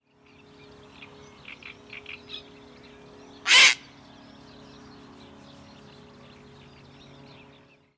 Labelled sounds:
Grey Heron (Ardea cinerea)
- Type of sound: flight call
- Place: Villeneuve-lès-Maguelone, Hérault, Occitanie, France
- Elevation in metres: 0
- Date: 2020-06-16 06:00